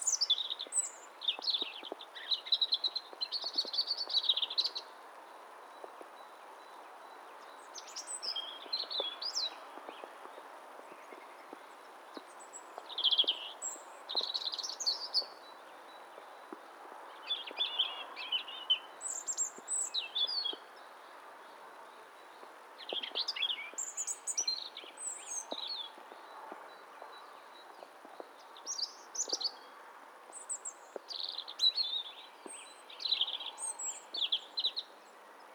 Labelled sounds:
European Robin (Erithacus rubecula)
- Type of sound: song